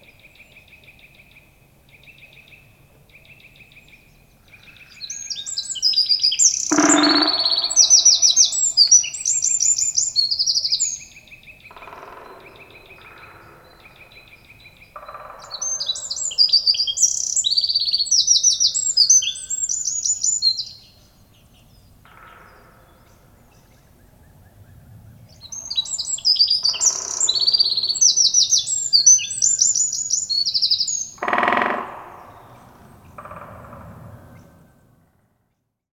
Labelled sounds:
Eurasian Wren (Troglodytes troglodytes)
- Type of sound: song